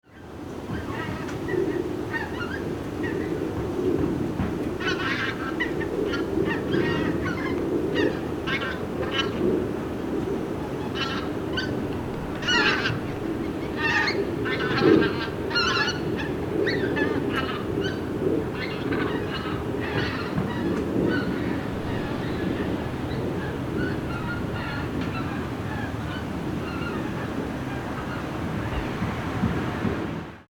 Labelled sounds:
Taiga Bean Goose (Anser fabalis)
- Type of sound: flight call, nocturnal flight call
- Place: Loo, Jõelähtme Parish, Harju maakond, Estonia
- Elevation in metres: 40
- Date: 2019-10-14 20:45